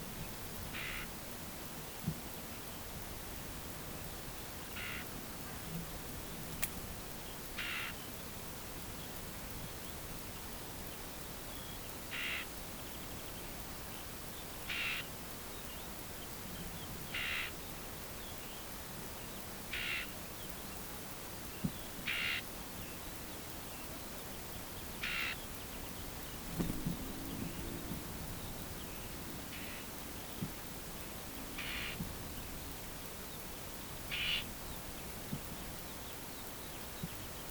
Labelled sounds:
Common Whitethroat (Curruca communis)
- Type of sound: alarm call
- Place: Davron, Yvelines, Île-de-France, France
- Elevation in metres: 110
- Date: 2020-04-09 07:00